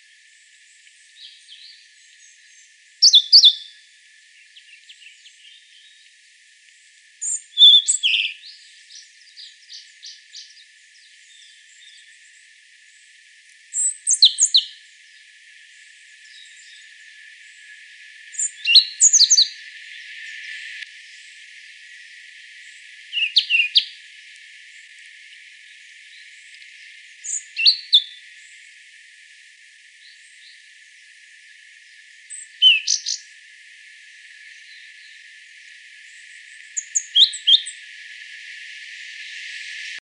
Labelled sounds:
European Robin (Erithacus rubecula)
- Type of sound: song